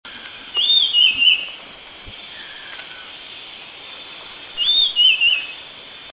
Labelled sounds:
White-breasted Wood Wren (Henicorhina leucosticta)
- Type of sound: song
- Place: Canopy Tower, Panama
- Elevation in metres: 240
- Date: 2001-05-20